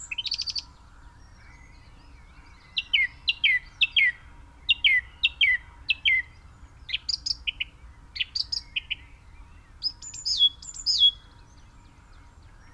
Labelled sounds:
Song Thrush (Turdus philomelos)
- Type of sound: song